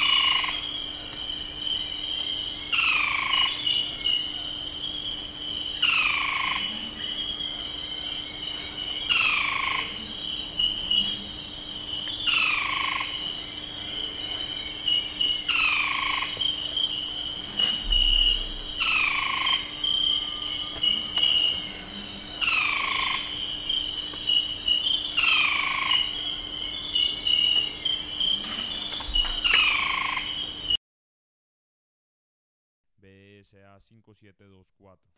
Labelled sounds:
Buff-throated Foliage-gleaner (Automolus ochrolaemus)